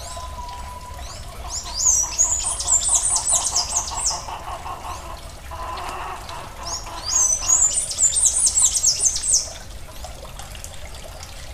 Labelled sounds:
Palm Tanager (Thraupis palmarum)
- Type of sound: song